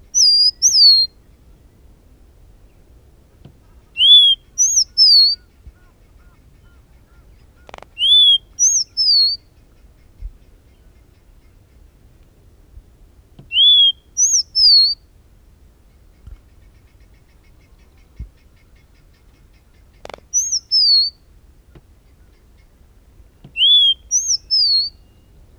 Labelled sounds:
Rufous-naped Lark (Mirafra africana)
- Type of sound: call